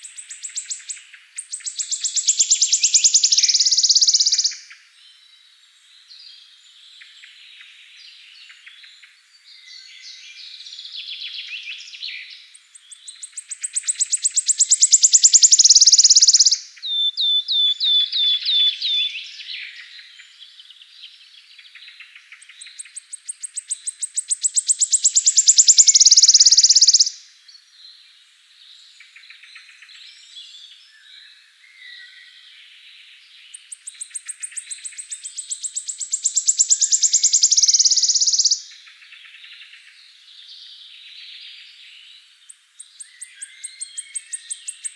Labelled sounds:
Wood Warbler (Phylloscopus sibilatrix)
- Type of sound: song